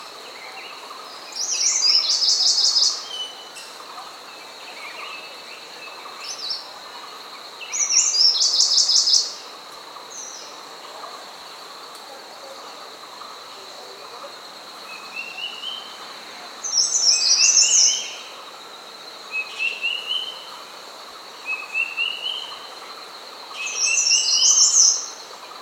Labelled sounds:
Kloss's Leaf Warbler (Phylloscopus ogilviegranti)
- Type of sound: song
- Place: Ta Nung (near Thành phố Đà Lạt), Thành phố Đà Lạt, Lâm Đồng, Vietnam
- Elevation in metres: 1200
- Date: 2018-03-28 09:00
- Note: In middle storey of broadleaf evergreen area on slope above the valley